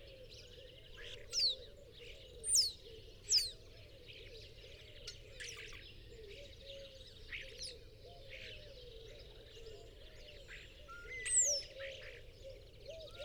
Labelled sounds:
Common Starling (Sturnus vulgaris)
- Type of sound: call